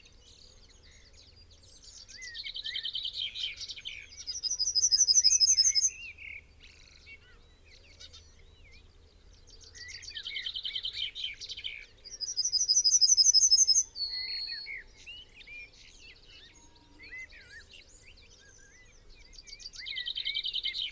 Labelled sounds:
Yellowhammer (Emberiza citrinella)